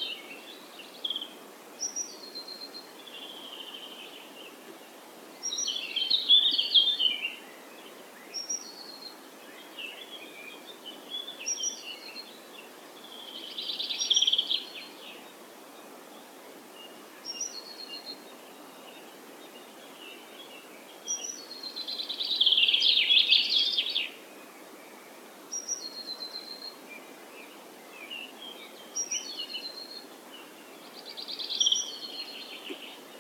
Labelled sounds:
Eurasian Blue Tit (Cyanistes caeruleus)